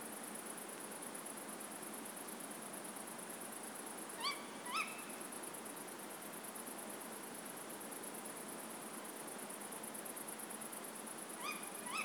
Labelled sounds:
Tawny Owl (Strix aluco)
- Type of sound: call